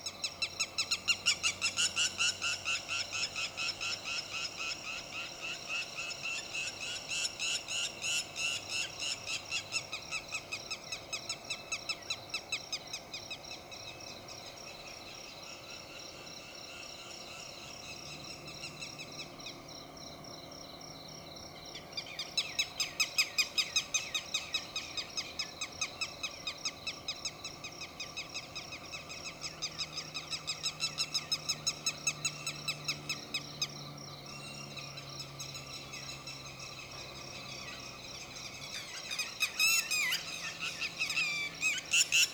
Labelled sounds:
Red-wattled Lapwing (Vanellus indicus)
- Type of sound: alarm call